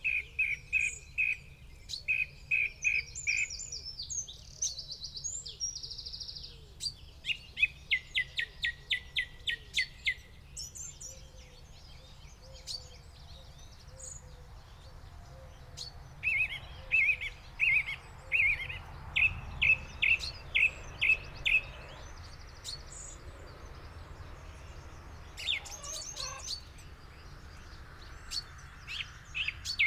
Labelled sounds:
Song Thrush (Turdus philomelos)
- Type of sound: song